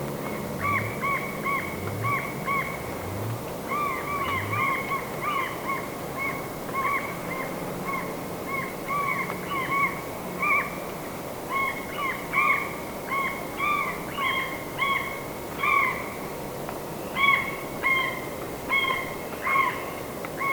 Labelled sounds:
Brown Jay (Psilorhinus morio)
- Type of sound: call, flight call
- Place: Santuario Bosque de Niebla, Mexico
- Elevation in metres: 1400
- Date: 2016-04-12 5:35